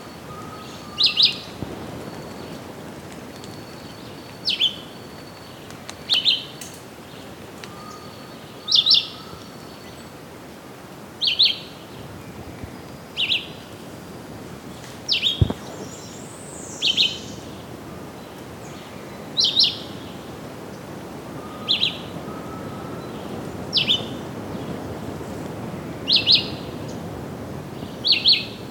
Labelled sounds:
Chivi Vireo (Vireo chivi)
- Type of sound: song
- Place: Estancia Garay Cué, San Alfredo, Concepción, Paraguay
- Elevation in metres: 160
- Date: 2014-09-15 09:30